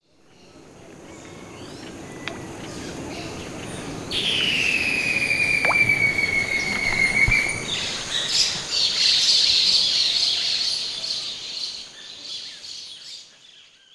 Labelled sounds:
Straight-billed Woodcreeper (Dendroplex picus)
- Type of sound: song
- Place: Reserva Natural Playa Guio, San José del Guaviare, Guaviare, Colombia
- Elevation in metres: 180
- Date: 2013-07-02 08:20
- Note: ID accurancy: 100%. Habitat: Second growth lowland forest. Code: 1073. TASCAM DR 100 MKII with internal mic